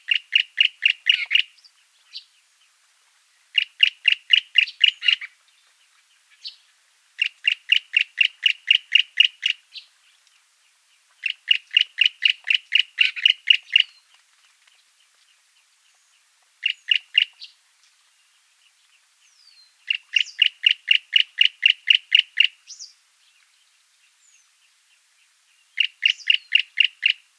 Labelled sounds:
Bar-throated Apalis (Apalis thoracica)
- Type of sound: song